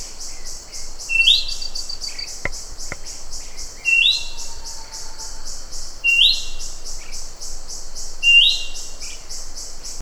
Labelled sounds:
Ferruginous Babbler (Pellorneum bicolor)
- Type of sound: call